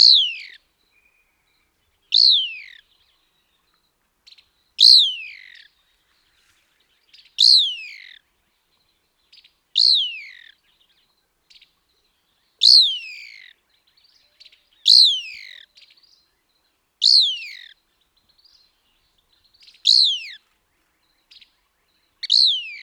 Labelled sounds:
Couch's Kingbird (Tyrannus couchii)
- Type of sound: call